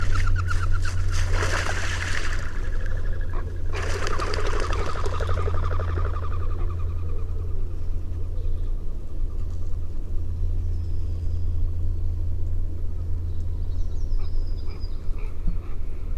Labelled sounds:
Common Goldeneye (Bucephala clangula)
- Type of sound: call
- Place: Tyresta National Park, Sweden
- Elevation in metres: 15
- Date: 2012-04-01
- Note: A female bird calling here as she is chased by up to three male birds at a breeding site